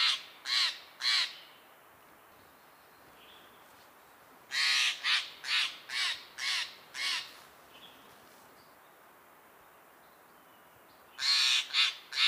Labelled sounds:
Steller's Jay (Cyanocitta stelleri)
- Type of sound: call